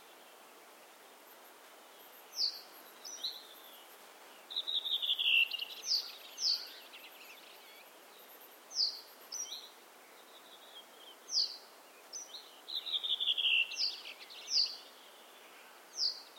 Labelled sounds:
Redwing (Turdus iliacus)
- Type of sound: song